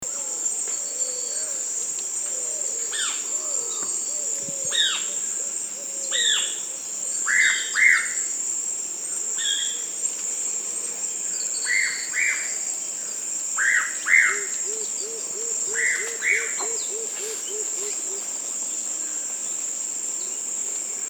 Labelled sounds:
Banda Sea Pitta (Pitta vigorsii)
- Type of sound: call, song
- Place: Tanimbar Islands: Site 1 Yamdena, Maluku, Indonesia
- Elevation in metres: 60
- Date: 2013-10-30 05:52